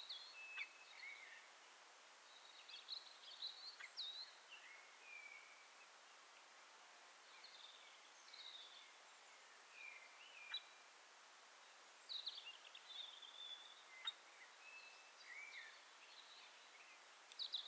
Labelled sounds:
Peregrine Falcon (Falco peregrinus)
- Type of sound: call